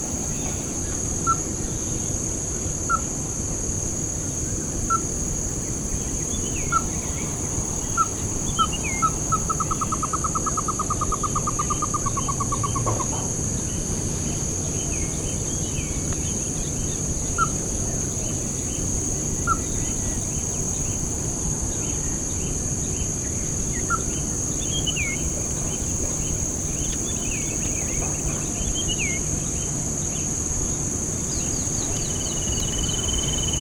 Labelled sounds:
Ruddy-breasted Crake (Zapornia fusca)
- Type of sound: call